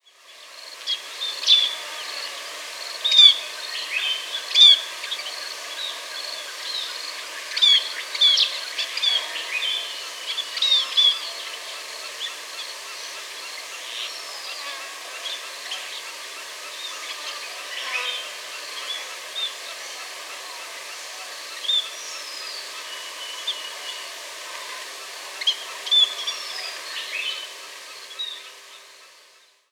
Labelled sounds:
Scaly-breasted Munia (Lonchura punctulata)
- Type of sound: song
- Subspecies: topela
- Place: Pha Chang Park, Wiang Chai District, Chiang Rai, Thailand
- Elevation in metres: 400
- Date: 2023-04-29 12:52